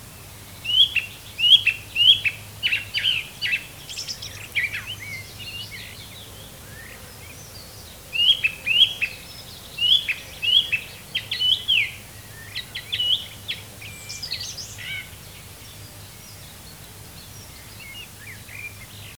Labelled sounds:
Song Thrush (Turdus philomelos)
- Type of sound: song